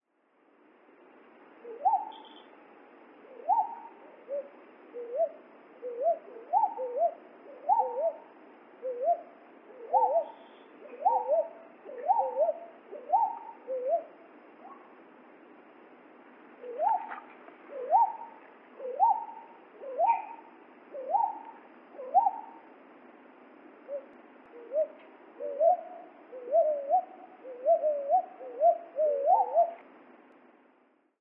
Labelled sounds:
Brown Hawk-Owl (Ninox scutulata)
- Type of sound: dawn song, duet
- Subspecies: borneensis
- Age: adult
- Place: Tuaran District (near Tuaran), Bahagian Pantai Barat, Sabah, Malaysia
- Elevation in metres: 10
- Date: 2023-10-30 04:30